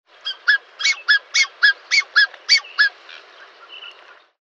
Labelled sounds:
Black-necked Swan (Cygnus melancoryphus)
- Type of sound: call
- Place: Chacao, Chiloé, X Región, Chile
- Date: 2018-12-04 12:00